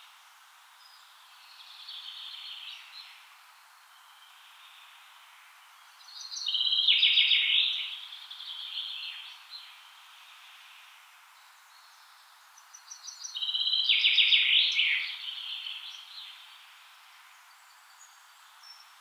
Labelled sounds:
Common Chaffinch (Fringilla coelebs)
- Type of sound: song